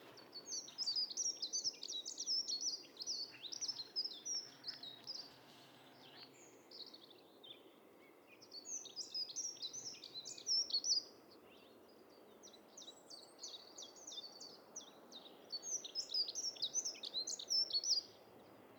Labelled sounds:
Dunnock (Prunella modularis)
- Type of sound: song
- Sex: male
- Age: adult
- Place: Helgøya, Ringsaker, Hedmark, Norway
- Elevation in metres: 280
- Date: 2024-04-21 10:49